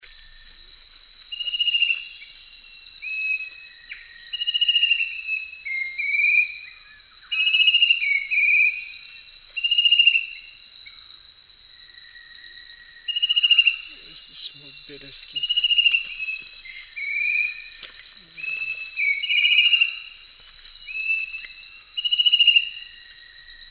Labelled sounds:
Chestnut-breasted Cuckoo (Cacomantis castaneiventris)
- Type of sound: song
- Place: Ok Ma road, Tabubil, Western Province, Papua New Guinea
- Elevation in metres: 750
- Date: 2007-06-26 17:37